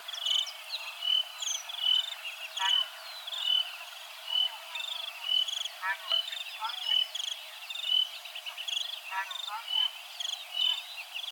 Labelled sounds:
Barred Wren-Warbler (Calamonastes fasciolatus)
- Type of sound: song
- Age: adult
- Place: City of Matlosana (near Dominion Reefs), Southern DC, North West, South Africa
- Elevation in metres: 1400
- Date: 2021-01-23 06:30
- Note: Calling far away in thornveld